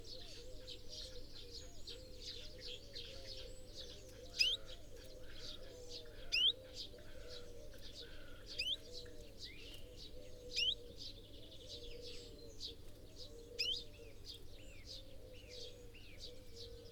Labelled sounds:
Common Chiffchaff (Phylloscopus collybita)
- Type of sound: call
- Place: Ryedale District (near Helperthorpe), North Yorkshire, England, United Kingdom
- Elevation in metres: 80
- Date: 2017-06-25 06:41